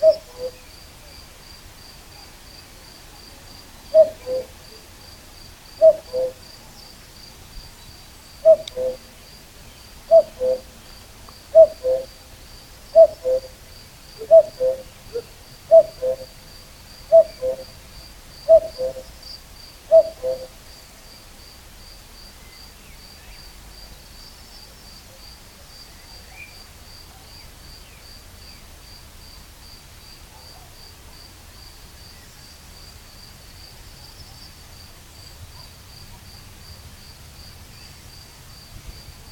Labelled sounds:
Common Cuckoo (Cuculus canorus)
- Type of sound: song